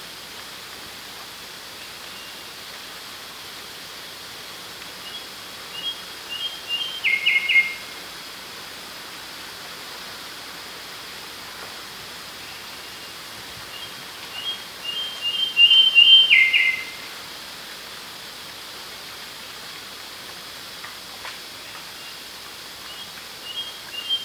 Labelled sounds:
Rusty Whistler (Pachycephala hyperythra)
- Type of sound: song